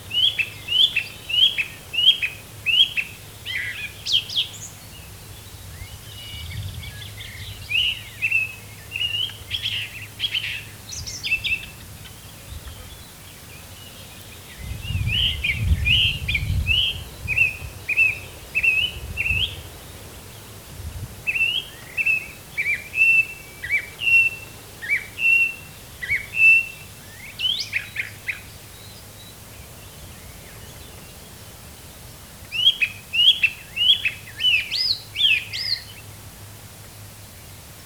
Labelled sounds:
Song Thrush (Turdus philomelos)
- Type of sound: song